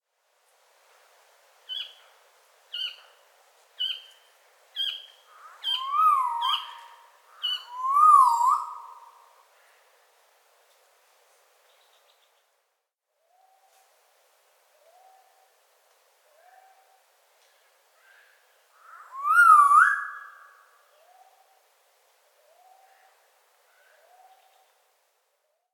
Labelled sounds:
Magnificent Riflebird (Ptiloris magnificus)
- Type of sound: song
- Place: Iron Range NP, Queensland, Australia
- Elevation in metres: 40
- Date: 2013-07-21 12:30